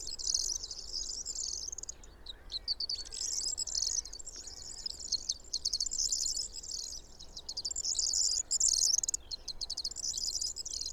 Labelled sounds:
Corn Bunting (Emberiza calandra)
- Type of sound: call, song
- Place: Ryedale District (near West Lutton), North Yorkshire, England, United Kingdom
- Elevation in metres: 90
- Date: 2015-03-16 07:46